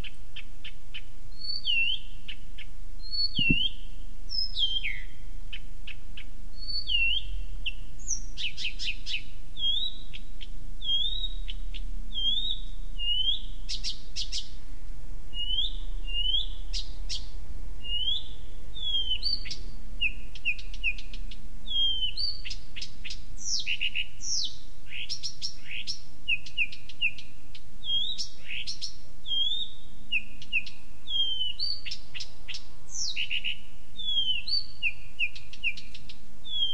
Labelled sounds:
Blyth's Reed Warbler (Acrocephalus dumetorum)
- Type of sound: song